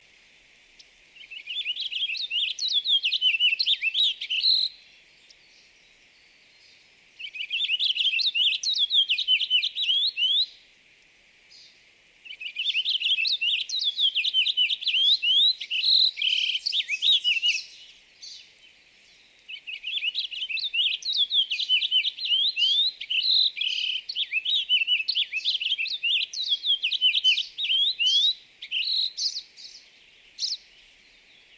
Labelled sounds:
Purple Finch (Haemorhous purpureus)
- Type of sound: song
- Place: Rivière Éternité, Saguenay, Quebec, Canada
- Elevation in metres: 15
- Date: 2007-05-21 07:31